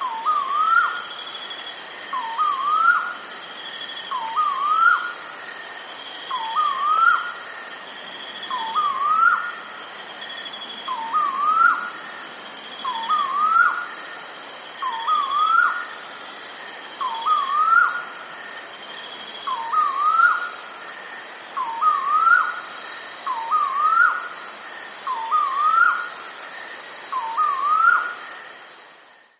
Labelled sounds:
Silky-tailed Nightjar (Antrostomus sericocaudatus)
- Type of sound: song